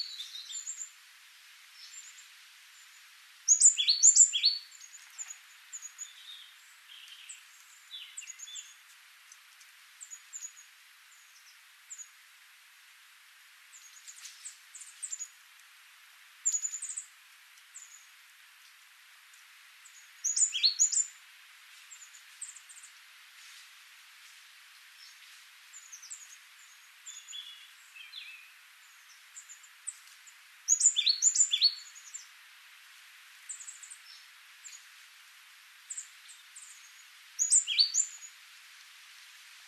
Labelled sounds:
African Blue Tit (Cyanistes teneriffae)
- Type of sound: song